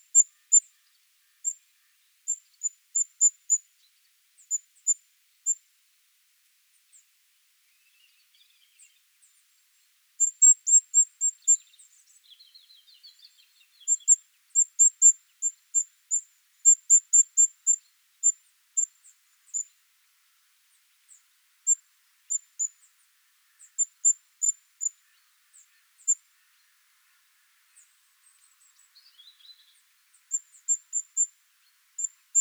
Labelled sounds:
Common Firecrest (Regulus ignicapilla)
- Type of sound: call